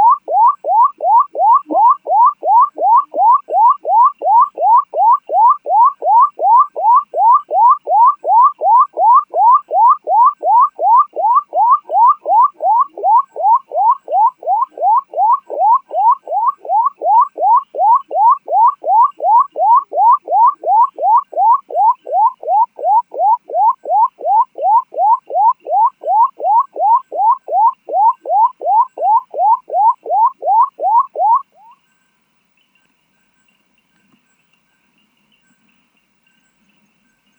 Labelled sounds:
Fiery-necked Nightjar (Caprimulgus pectoralis)